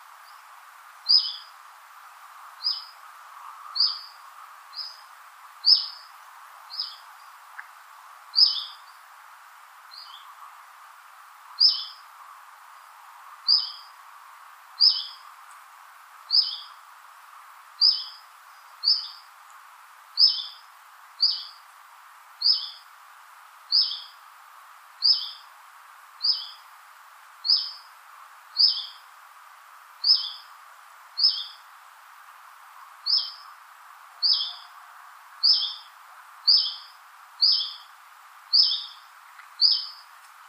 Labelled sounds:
Common Chiffchaff (Phylloscopus collybita)
- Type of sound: call